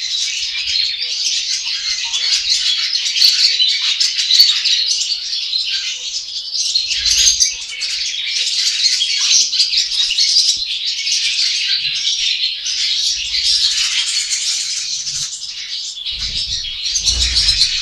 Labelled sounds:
Barn Swallow (Hirundo rustica)